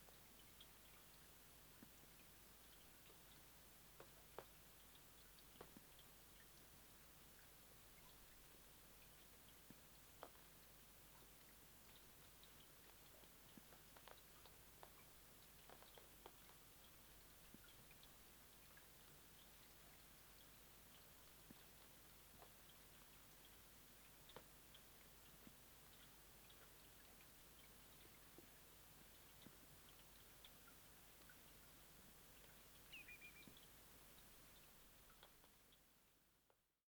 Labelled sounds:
Common Redshank (Tringa totanus)
- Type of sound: nocturnal flight call